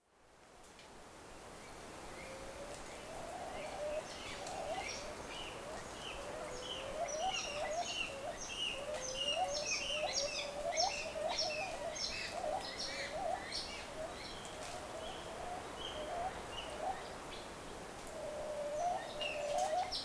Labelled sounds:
Grey-faced Petrel (Pterodroma gouldi)
- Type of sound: flight call
- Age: adult
- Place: Lady Alice Island, Whangarei District, Northland, New Zealand
- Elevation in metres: 20
- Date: 2020-08-04 18:30
- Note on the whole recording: Dozens of Grey-faced Petrels calling coming in soon after dark